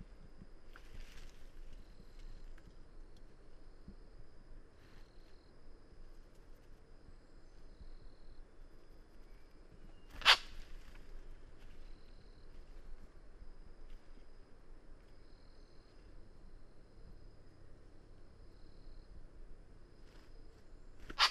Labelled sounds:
Western Parotia (Parotia sefilata)
- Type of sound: call